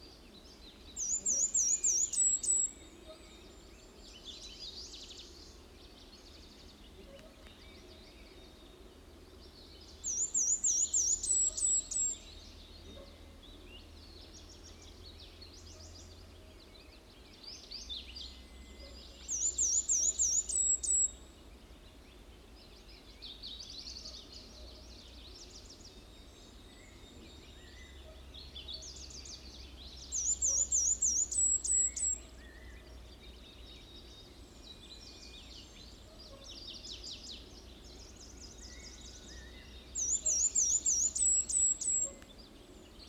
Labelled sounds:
Slaty Bunting (Emberiza siemsseni)
- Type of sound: song
- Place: Lama Monastery, nr Wolong, Sichuan, China
- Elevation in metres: 2200
- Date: 2022-06-17 8:29